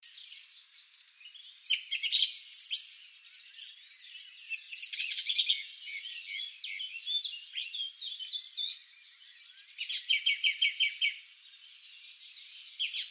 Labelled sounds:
Song Thrush (Turdus philomelos)
- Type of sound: song
- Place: Théville, Manche, Normandie, France
- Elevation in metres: 70
- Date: 2018-04-16 21:00